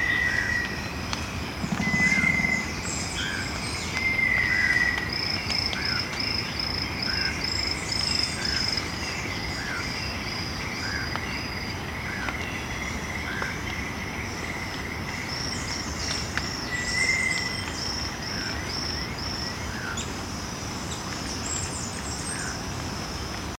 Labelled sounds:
Little Tinamou (Crypturellus soui)
- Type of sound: duet